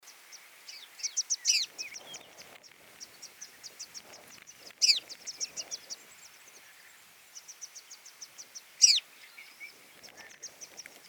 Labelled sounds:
Orange-breasted Sunbird (Anthobaphes violacea)
- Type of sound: call
- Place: Cape of Good Hope NP, Western Cape, South Africa
- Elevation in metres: 120
- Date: 2019-10-18 11:14